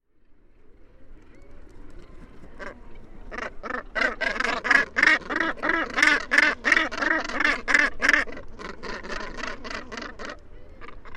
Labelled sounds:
Northern Gannet (Morus bassanus)
- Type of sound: call
- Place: Lummenfelsen, Heligoland, Schleswig-Holstein, Germany
- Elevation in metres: 20
- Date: 2016-04-14 07:00